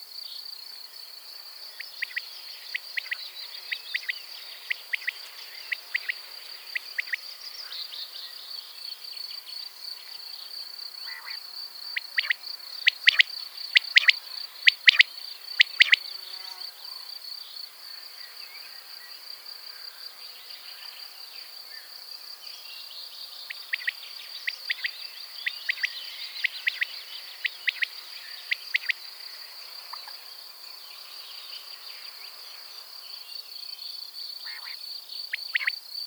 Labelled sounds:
Common Quail (Coturnix coturnix)
- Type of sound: song